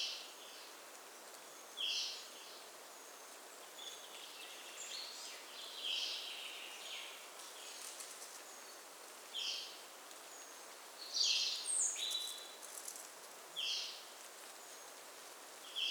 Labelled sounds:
Common Chaffinch (Fringilla coelebs)
- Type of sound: call